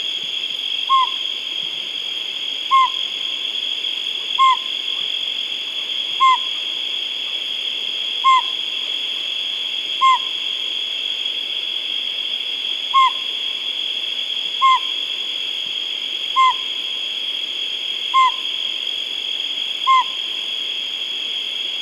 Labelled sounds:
Northern Pygmy Owl (Glaucidium californicum)
- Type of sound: alarm call, call
- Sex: female, male
- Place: Red Box to Valley Forge Campground, Angeles National Forest, Los Angeles County, California, United States
- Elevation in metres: 1200
- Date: 2019-08-30 19:59
- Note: Slow pygmy owl toots heard shortly after I whistled an imitation of a northern pygmy owl. Habitat: deep in an east-west canyon that partially burned in 2009; numerous canyon live oaks, California sycamores, California Bay, bigleaf maples, bigcone Douglas-firs, and chaparral. Equipment: Sony PCM-M10, Sennheiser ME62, and a Telinga 22 inch parabola